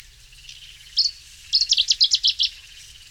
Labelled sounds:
Cetti's Warbler (Cettia cetti)
- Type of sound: song
- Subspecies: orientalis
- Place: Kibbutz Ein Hamifratz Fish ponds, Israel
- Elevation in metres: 0
- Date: 2019-04-08 09:00